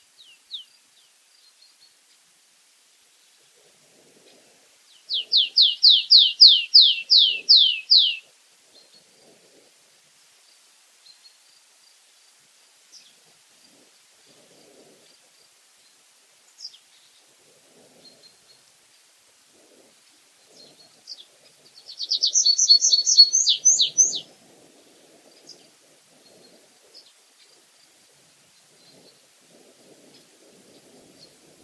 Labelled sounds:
Tree Pipit (Anthus trivialis)
- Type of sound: song